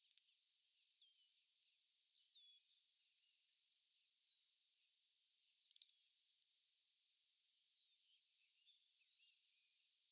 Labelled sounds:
Blue-black Grassquit (Volatinia jacarina)
- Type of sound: song
- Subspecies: splendens
- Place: Tres de Mayo, Emiliano Zapata, Morelos, Mexico
- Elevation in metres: 1500
- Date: 2020-08-23 07:30